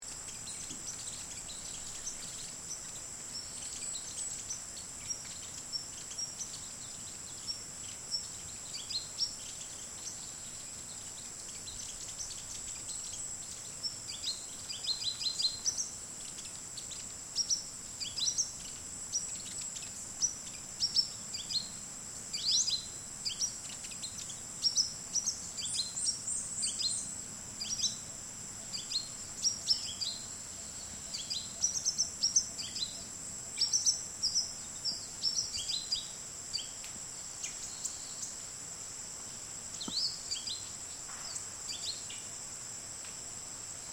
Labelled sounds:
Purple-throated Sunbird (Leptocoma sperata)
- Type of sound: song
- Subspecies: juliae
- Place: Mindanao; Zamboanga, Pasonanca Watershed Reserve, Japa, Philippines
- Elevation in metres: 500
- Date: 2009-12-13
- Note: Previously published on AVoCet as AV10951. Certainty: 100%. ID determined by: not specifically indicated; recordist normally sees birds recorded and indicates if any question. GPS: recordist's estimate